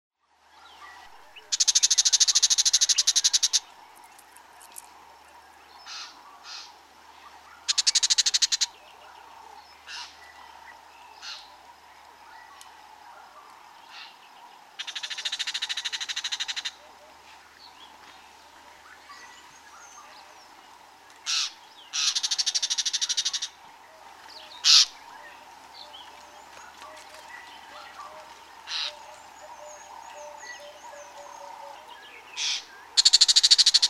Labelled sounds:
Souza's Shrike (Lanius souzae)
- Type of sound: call
- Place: Jellis' Farm (Lazy J Ranch), Lusaka, Zambia
- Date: 2016-09-24 06:30